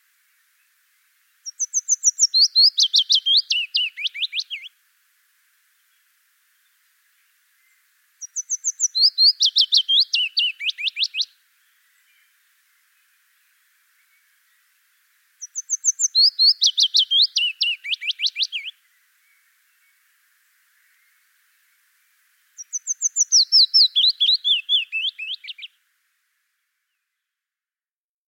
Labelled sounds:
Willow Warbler (Phylloscopus trochilus)
- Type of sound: song